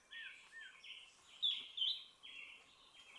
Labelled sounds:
Ferruginous Antbird (Drymophila ferruginea)
- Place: Tapiraí, São Paulo, Brazil
- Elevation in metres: 650
- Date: 2021-01-03 07:30